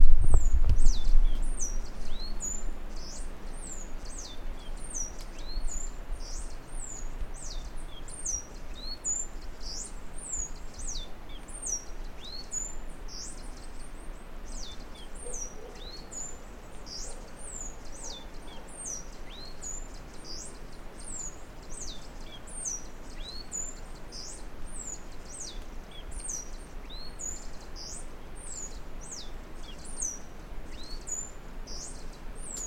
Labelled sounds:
Grey-browed Brushfinch (Arremon assimilis)
- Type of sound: song
- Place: Floresta de la sabana, Cerros de Torca, La Calera, Cundinamarca, Colombia
- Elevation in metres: 3100
- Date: 2019-06-10 18:00